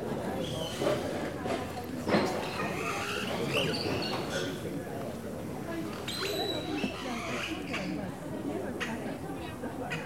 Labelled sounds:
Great-tailed Grackle (Quiscalus mexicanus)